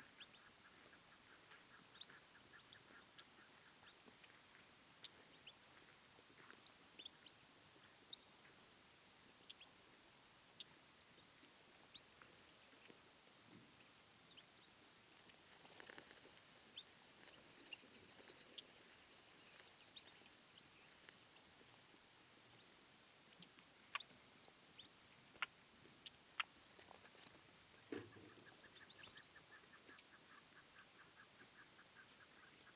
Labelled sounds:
Northern Wheatear (Oenanthe oenanthe)
- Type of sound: call